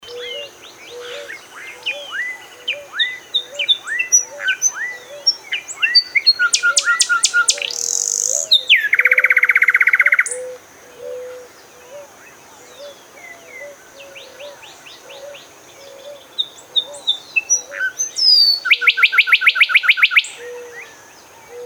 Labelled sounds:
Banded Wren (Thryophilus pleurostictus)
- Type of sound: song
- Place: La Paz, Departamento de La Paz, Honduras
- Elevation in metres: 600
- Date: 2020-07-24 05:59